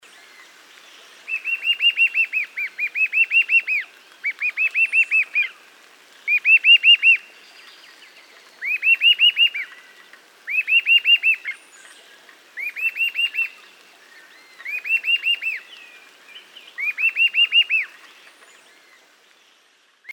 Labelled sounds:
Sibilant Sirystes (Sirystes sibilator)
- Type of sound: song
- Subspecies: sibilator
- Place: Intervales State Park. Carmo road, Brazil
- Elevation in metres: 800
- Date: 2003-10-28 09:56
- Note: Secondary scrub on the edge of montane forest